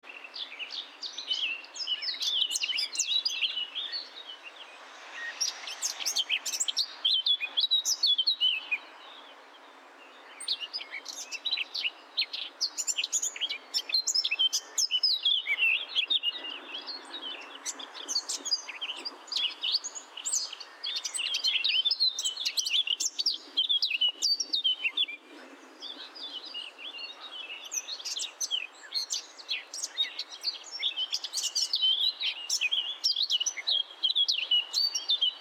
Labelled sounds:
Eurasian Blackcap (Sylvia atricapilla)
- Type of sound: song
- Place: Bobingen / Schwettinger -in Bayern, Germany
- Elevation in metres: 516
- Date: 2018-05-05 08:30